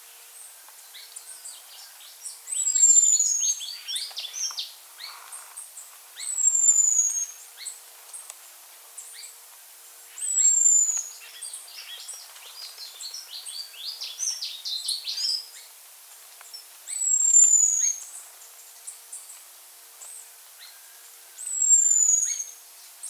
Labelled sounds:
Buff-breasted Mountain Tanager (Dubusia taeniata)
- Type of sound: song